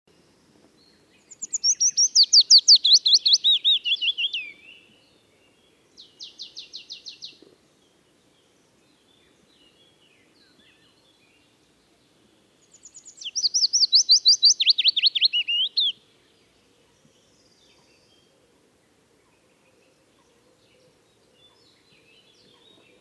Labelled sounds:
Willow Warbler (Phylloscopus trochilus)
- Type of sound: song
- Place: Lake Wigry, Poland
- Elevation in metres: 140
- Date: 2012-05-02 5:27